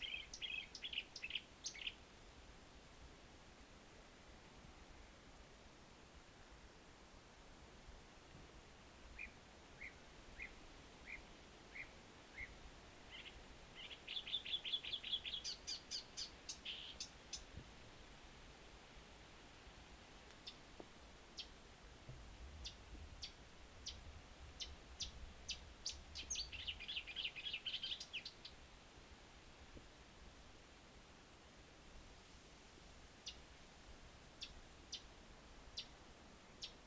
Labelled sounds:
Marsh Warbler (Acrocephalus palustris)
- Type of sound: song